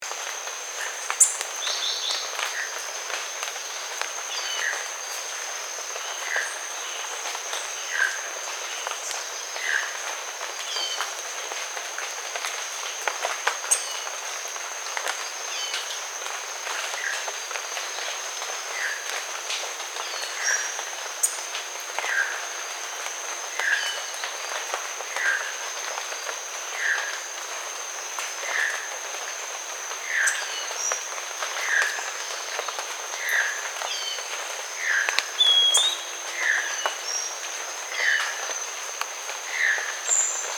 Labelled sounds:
Blue-whiskered Tanager (Tangara johannae)
- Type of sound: call
- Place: Rio Silanche, Pedro Vicente Maldonado, Pichincha, Ecuador
- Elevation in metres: 400
- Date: 2008-01-14 08:00
- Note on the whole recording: calls from a single bird as it fed on small fruit about 7 meters up